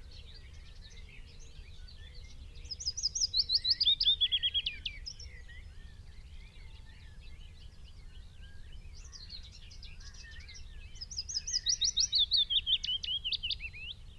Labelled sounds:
Willow Warbler (Phylloscopus trochilus)
- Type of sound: song